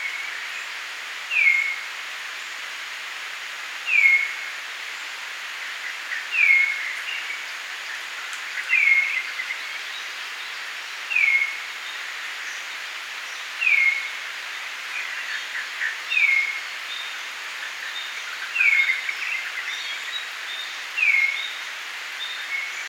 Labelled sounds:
Thyolo Alethe (Chamaetylas choloensis)
- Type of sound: song